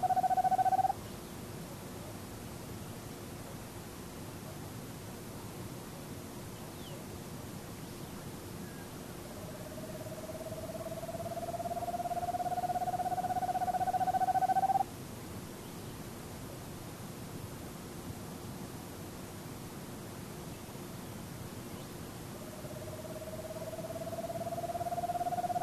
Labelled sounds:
Undulated Antpitta (Grallaria squamigera)
- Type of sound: song